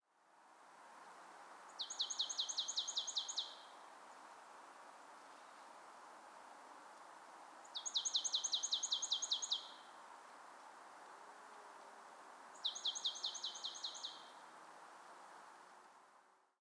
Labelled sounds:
Marsh Tit (Poecile palustris)
- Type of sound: song
- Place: Göfnerwald Süd, Bezirk Feldkirch, Vorarlberg, Austria
- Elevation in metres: 550
- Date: 2022-03-05 09:55